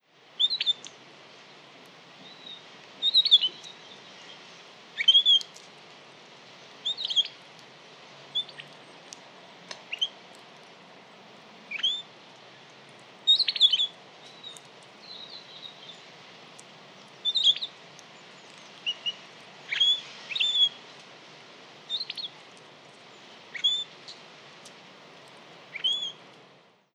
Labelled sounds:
Pine Grosbeak (Pinicola enucleator)
- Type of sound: call
- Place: Lövöudden Södra, Umeå Municipality, Västerbottens län, Sweden
- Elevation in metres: 0
- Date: 2021-11-06 13:30